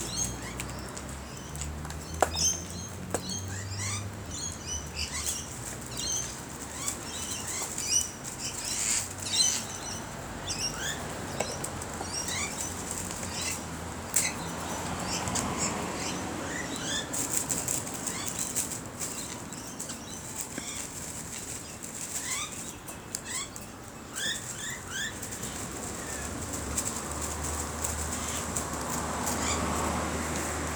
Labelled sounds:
Australian White Ibis (Threskiornis molucca)
- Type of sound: call